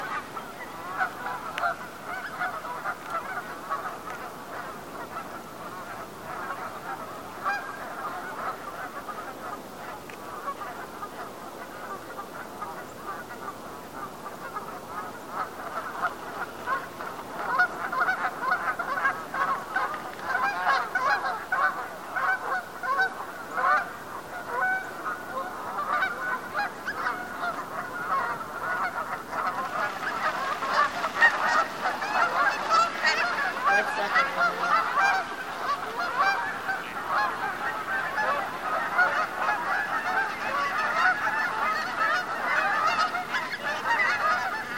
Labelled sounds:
Canada Goose (Branta canadensis)
- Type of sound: call
- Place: Trustom NWR, South Kingstown, Washington County, Rhode Island, United States
- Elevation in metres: 5
- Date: 2015-12-12 08:30
- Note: Recorded with Canon EOS Rebel T3i built-in mic, noise-removed and amplified with Audacity. Habitat: Freshwater coastal barrier pond. Behavior: Large flock (100+ birds) vocalizing and flying up and around. Greater White-fronted Goose and Mallard call intermittently. Plumage: Certainly all CANG, but a smorgasbord of sizes and shapes. Conditions: Unusually mild, partly cloudy